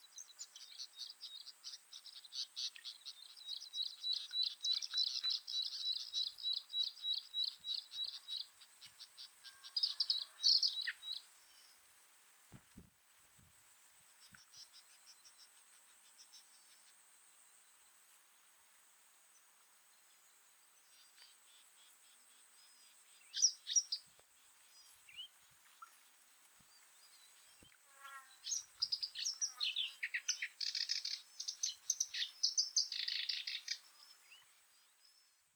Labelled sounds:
Black-browed Reed Warbler (Acrocephalus bistrigiceps)
- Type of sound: song